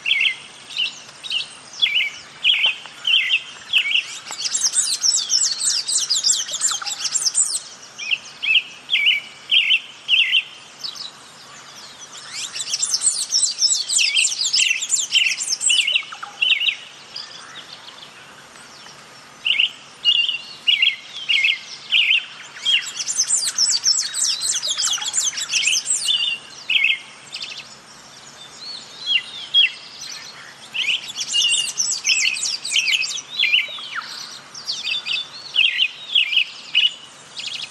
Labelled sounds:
Palm Tanager (Thraupis palmarum)
- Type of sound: song